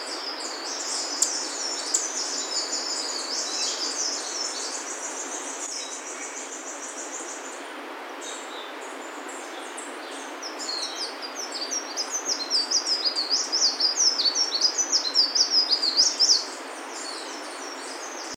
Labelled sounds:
Collared Whitestart (Myioborus torquatus)
- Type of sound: song